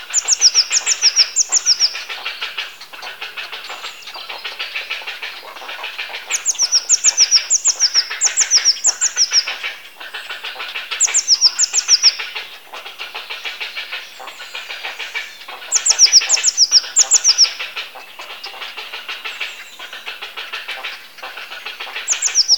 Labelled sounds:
Grey Heron (Ardea cinerea)